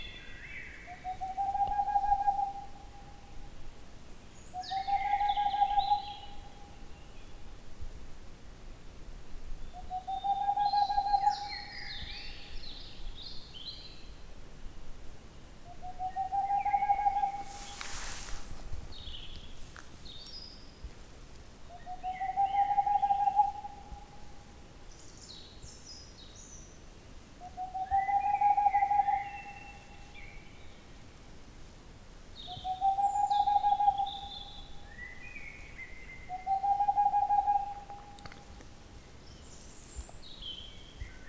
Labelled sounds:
Boreal Owl (Aegolius funereus)
- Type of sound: song
- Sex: male
- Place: Stolowe Mts. National Park, near Kudowa-Zdroj, Poland
- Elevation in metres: 700
- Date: 2017-05-07 19:30